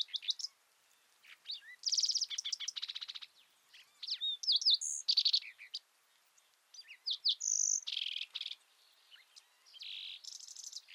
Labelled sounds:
Green-tailed Towhee (Pipilo chlorurus)
- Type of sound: song